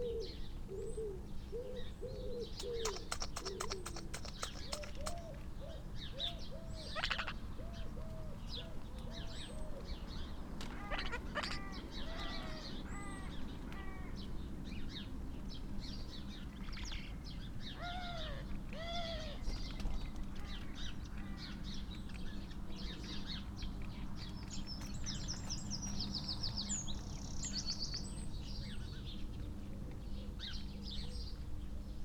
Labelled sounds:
Common Starling (Sturnus vulgaris)